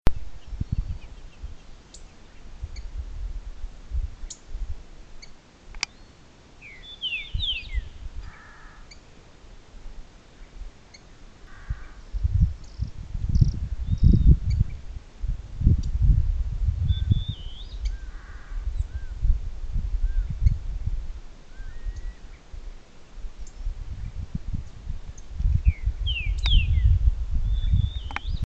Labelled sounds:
Green-winged Saltator (Saltator similis)
- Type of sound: song
- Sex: male
- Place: Poções, Bahia, Brazil
- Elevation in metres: 950
- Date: 2016-01-14 08:36